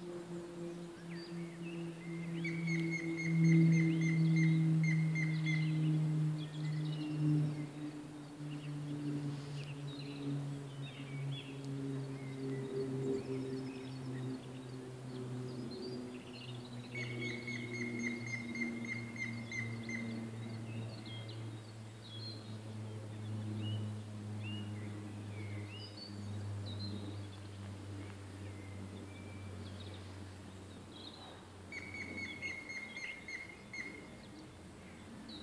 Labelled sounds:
Grey-headed Woodpecker (Picus canus)
- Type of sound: song